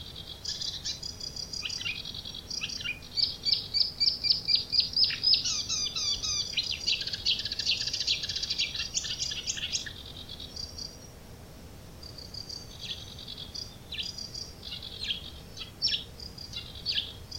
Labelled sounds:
Marsh Warbler (Acrocephalus palustris)
- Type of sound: song